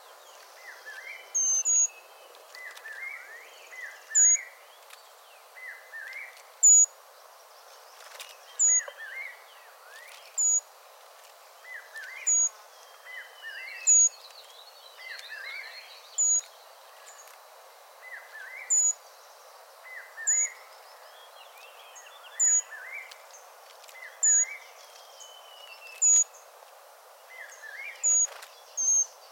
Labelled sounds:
Bar-tailed Treecreeper (Certhia himalayana)
- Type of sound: call